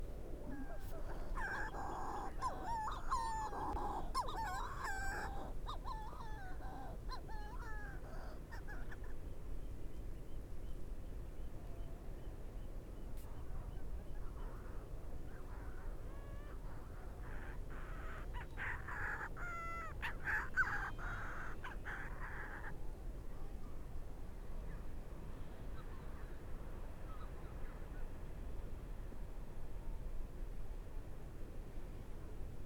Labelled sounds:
Manx Shearwater (Puffinus puffinus)
- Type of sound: call, song
- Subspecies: puffinus
- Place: Skokholm Island, Pembrokeshire, Wales, United Kingdom
- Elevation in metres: 30
- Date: 2016-05-22 00:00